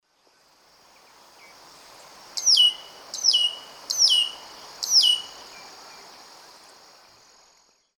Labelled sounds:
Scrub Blackbird (Dives warczewiczi)
- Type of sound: flight call
- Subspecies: warczewiczi
- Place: Loja: Macará-Zapotillo road, Ecuador
- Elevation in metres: 600